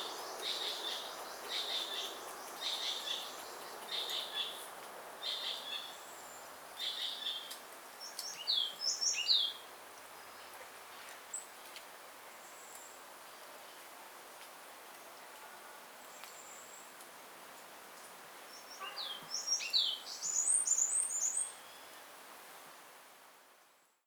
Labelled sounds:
Elegant Tit (Pardaliparus elegans)
- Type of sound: song